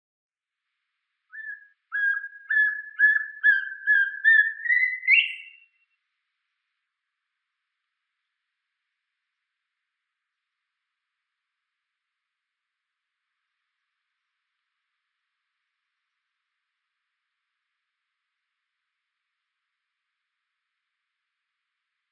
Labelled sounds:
Eurasian Pygmy Owl (Glaucidium passerinum)
- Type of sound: song
- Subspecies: passerinum
- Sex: male
- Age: adult
- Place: podlaskie, Poland
- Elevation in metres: 140
- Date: 2022-09-17 04:00